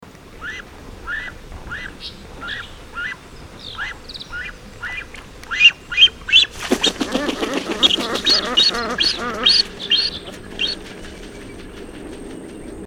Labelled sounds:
Orinoco Goose (Neochen jubata)
- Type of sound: call
- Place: Barba Azul Nature Reserve, Beni, Bolivia
- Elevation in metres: 150
- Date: 2014-09-12 06:00
- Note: calls from a pair of birds flushing off an area of open pastureland near a river